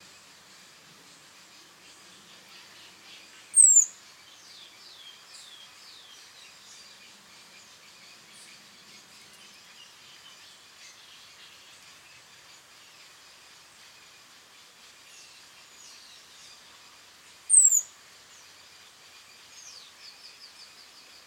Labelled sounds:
Scaly-breasted Thrasher (Allenia fusca)
- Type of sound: call
- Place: Castries, St Lucia
- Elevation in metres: 20
- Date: 2005-07-05 16:00
- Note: high-pitched 'tseer' call while feeding